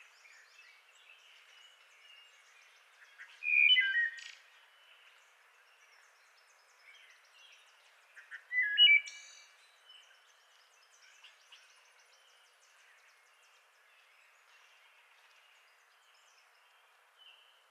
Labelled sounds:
Wood Thrush (Hylocichla mustelina)
- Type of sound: song